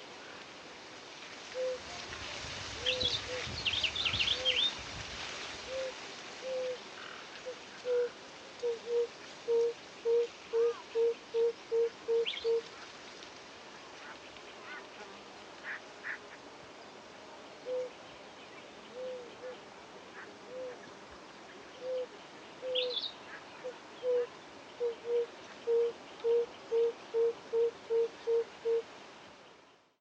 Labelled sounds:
Blue-spotted Wood Dove (Turtur afer)
- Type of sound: song